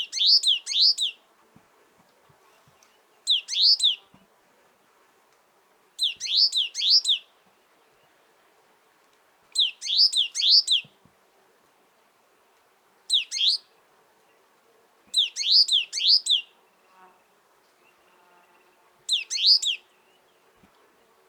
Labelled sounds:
Yellow-bellied Tit (Pardaliparus venustulus)
- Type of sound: song